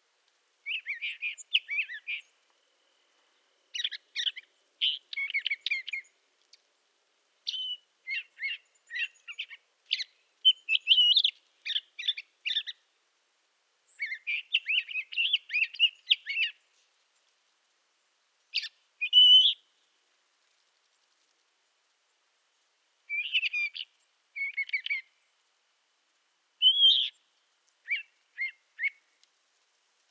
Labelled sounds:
Crissal Thrasher (Toxostoma crissale)
- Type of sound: song